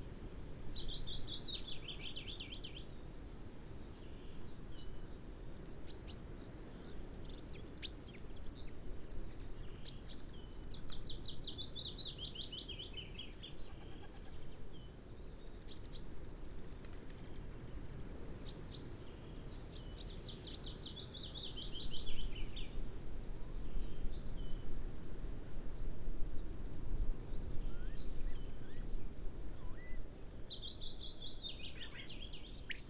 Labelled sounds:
Common Quail (Coturnix coturnix)
- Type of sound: call